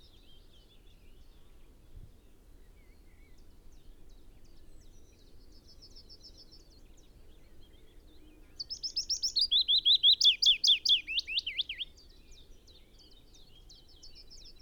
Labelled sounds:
Willow Warbler (Phylloscopus trochilus)